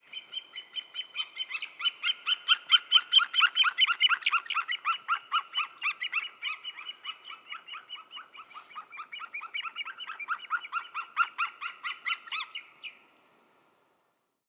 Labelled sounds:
White-tailed Eagle (Haliaeetus albicilla)
- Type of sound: call
- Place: Kråkenvägen, Nordmaling Municipality, Västerbotten County, Sweden
- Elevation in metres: 10
- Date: 2023-05-03 15:00